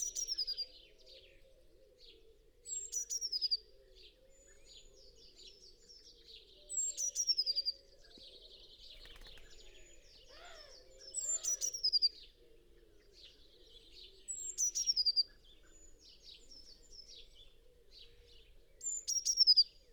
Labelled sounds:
Eurasian Blue Tit (Cyanistes caeruleus)
- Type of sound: call
- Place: Ryedale District (near Helperthorpe), North Yorkshire, England, United Kingdom
- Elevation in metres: 80
- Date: 2017-04-29 05:32